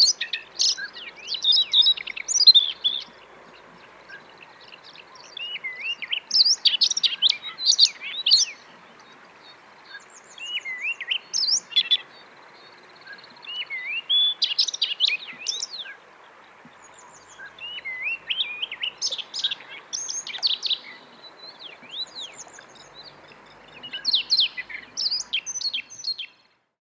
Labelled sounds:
Siberian Rubythroat (Calliope calliope)
- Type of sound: song